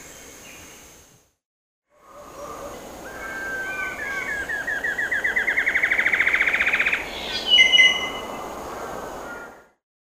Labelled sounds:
Common Paradise Kingfisher (Tanysiptera galatea)
- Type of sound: song